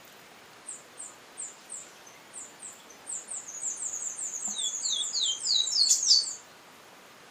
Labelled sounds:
Burnished-buff Tanager (Stilpnia cayana)
- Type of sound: call, song
- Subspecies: sincipitalis
- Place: Cristianópolis, Fazenda Marco Polo - Goiás, Brazil
- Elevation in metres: 800
- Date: 2022-07-08 16:44